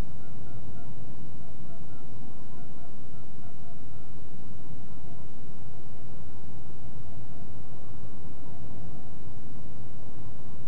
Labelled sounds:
Whooper Swan (Cygnus cygnus)
- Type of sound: nocturnal flight call